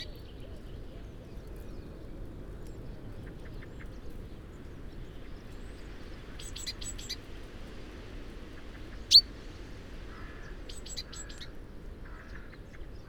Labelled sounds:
Great Tit (Parus major)
- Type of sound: call
- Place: Ryedale District (near Helperthorpe), North Yorkshire, England, United Kingdom
- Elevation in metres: 80
- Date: 2018-02-10 07:40